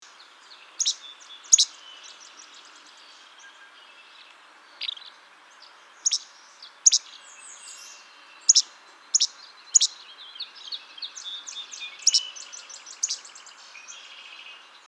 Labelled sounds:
Least Flycatcher (Empidonax minimus)
- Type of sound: song
- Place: Minnesota Valley NWR, Old Cedar Ave Bridge, Hennepin, Minnesota, United States
- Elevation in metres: 220
- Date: 2013-05-23 06:01
- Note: Migrant bird singing from along boardwalk at edge of marsh while foraging in small Willow trees. Filtered lightly below 2kHz. Recorded with homemade parabolic reflector